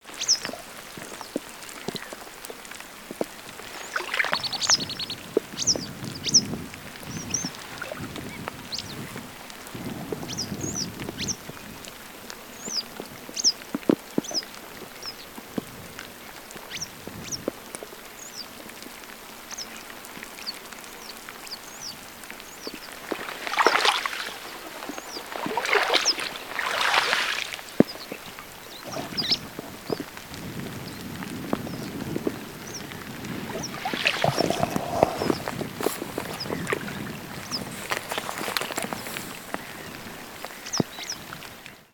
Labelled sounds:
Western Yellow Wagtail (Motacilla flava)
- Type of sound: call, song
- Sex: male
- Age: adult
- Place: Salekhard, Priuralsky District, Yamalo-Nenetskiy, Russian Federation
- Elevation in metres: 10
- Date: 2018-06-08 15:00